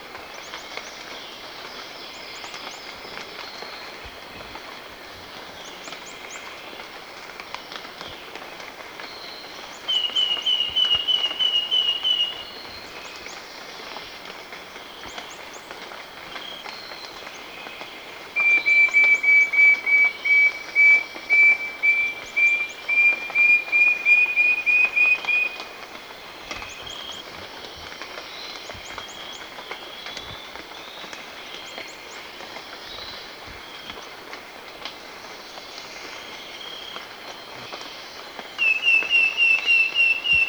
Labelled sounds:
Wing-banded Wren (Microcerculus bambla)
- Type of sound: song